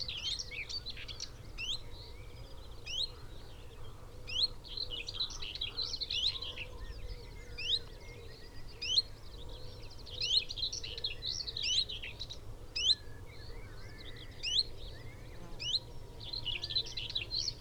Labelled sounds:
Common Chiffchaff (Phylloscopus collybita)
- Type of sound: call